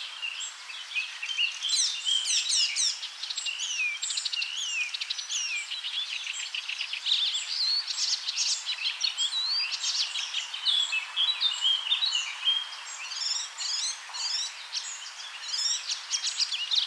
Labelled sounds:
Icterine Warbler (Hippolais icterina)